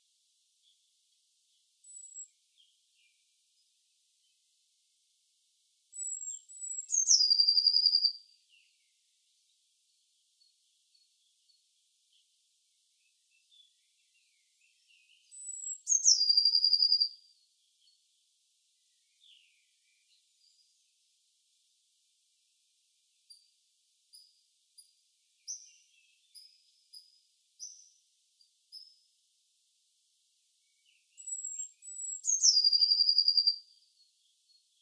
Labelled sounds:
Eurasian Blue Tit (Cyanistes caeruleus)
- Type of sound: song